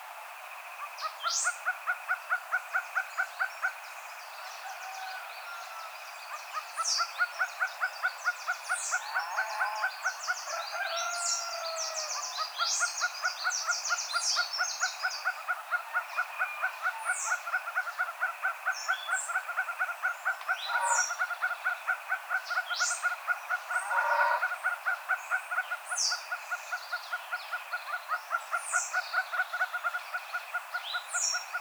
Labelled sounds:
Utcubamba Tapaculo (Scytalopus intermedius)
- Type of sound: song